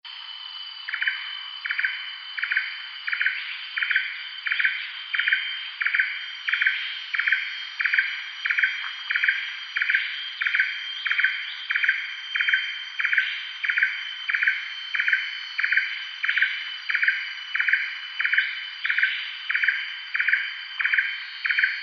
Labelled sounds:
Blue-eared Barbet (Psilopogon duvaucelii)
- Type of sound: song
- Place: Panti Bird Sanctuary, Johor, Malaysia
- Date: 2020-03-07 10:34